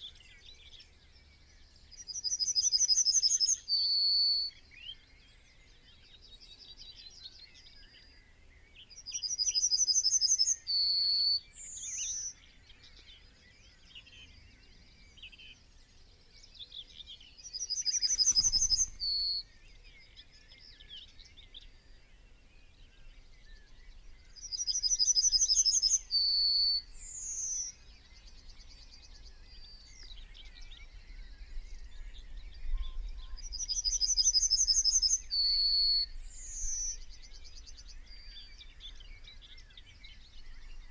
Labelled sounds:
Yellowhammer (Emberiza citrinella)